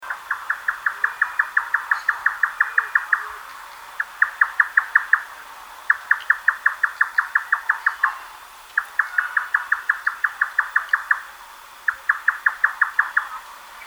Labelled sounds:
Grey Nightjar (Caprimulgus jotaka)
- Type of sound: song
- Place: Bhimtal, Nainital, Uttarakhand, India
- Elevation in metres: 1500
- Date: 2016-04-04 07:30